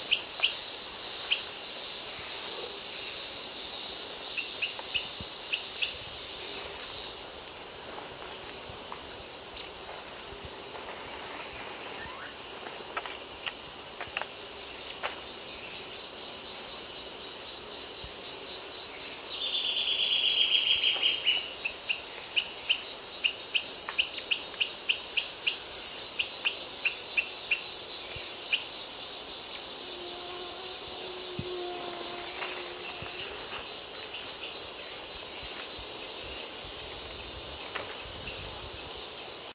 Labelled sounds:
Eared Pygmy Tyrant (Myiornis auricularis)
- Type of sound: call